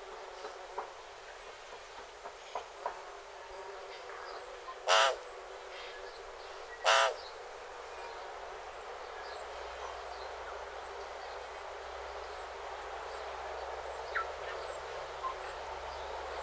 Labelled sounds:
Tui (Prosthemadera novaeseelandiae)
- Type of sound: song